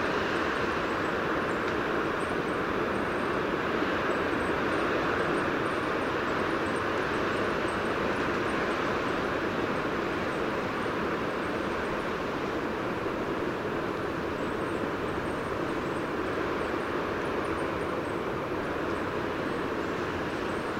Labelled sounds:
Goldcrest (Regulus regulus)
- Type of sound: call